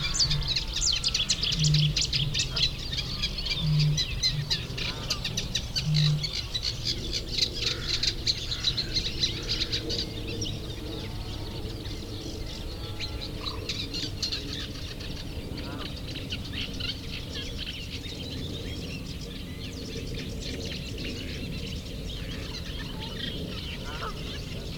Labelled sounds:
Eurasian Reed Warbler (Acrocephalus scirpaceus)
- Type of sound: song